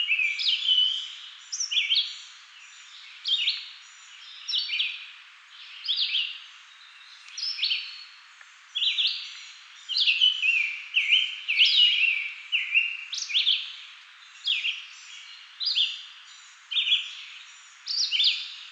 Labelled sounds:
Red-eyed Vireo (Vireo olivaceus)
- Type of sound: song
- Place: Crow's Nest Natural Area Preserve, Stafford County, Virginia, United States
- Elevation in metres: 40
- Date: 2015-05-16 10:00